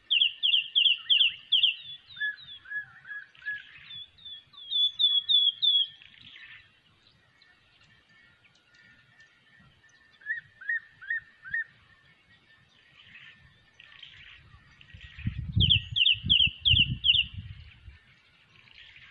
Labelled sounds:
Spotted Palm Thrush (Cichladusa guttata)
- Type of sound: imitation, song
- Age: adult
- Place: Mandegee farm, oloitoktok, Kenya
- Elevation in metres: 1500
- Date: 2020-11-14 12:17
- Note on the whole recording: an individual on top of a bush incorporating elements of mimicry in its song,other spotted palm thrushes are heard in the recording also mimicking other birds